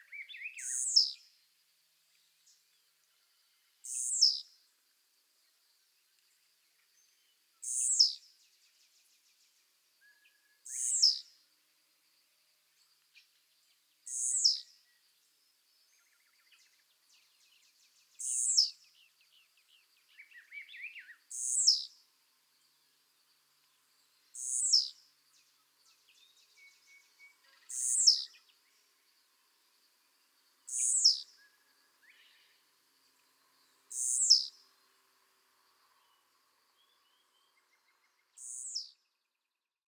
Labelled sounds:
Blue-black Grassquit (Volatinia jacarina)
- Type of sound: song